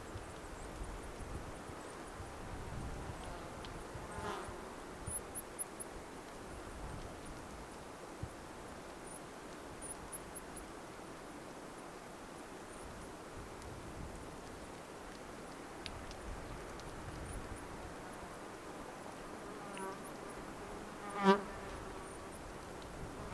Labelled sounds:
New Zealand Rockwren (Xenicus gilviventris)